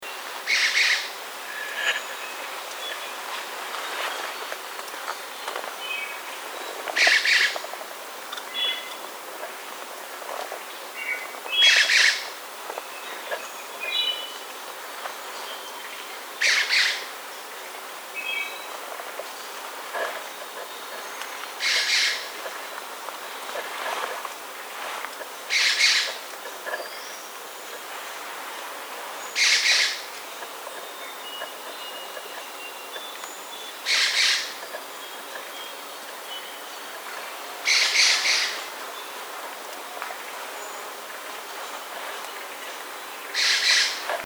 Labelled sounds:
Black-throated Jay (Cyanolyca pumilo)
- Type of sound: call
- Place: track to peak nr Quetzal camp, El Triunfo, Mexico
- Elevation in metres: 2200
- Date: 2015-03-14 08:52